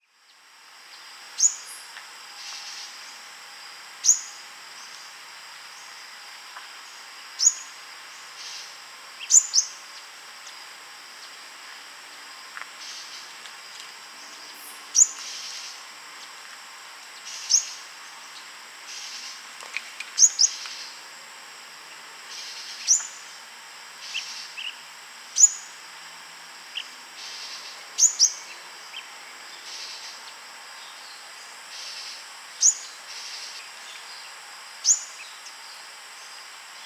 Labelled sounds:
Crimson Sunbird (Aethopyga siparaja)
- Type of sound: call
- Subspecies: siparaja
- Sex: female
- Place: Telecom Road, Wang Mai village, Chumphon, Thailand
- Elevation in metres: 380
- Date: 2018-10-21 13:16
- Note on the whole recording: Mystery species (munia??) in thick 50 cm high fresh grass just a metre from the microphone